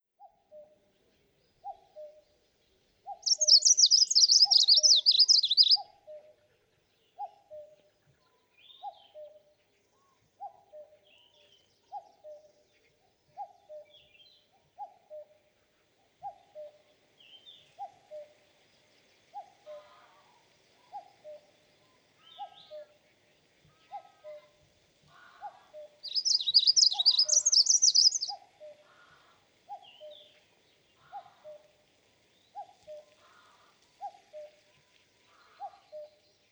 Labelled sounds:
Two-barred Warbler (Phylloscopus plumbeitarsus)
- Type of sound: song
- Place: Muraviovka Park, Russian Federation
- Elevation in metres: 120
- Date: 2016-05-31 04:45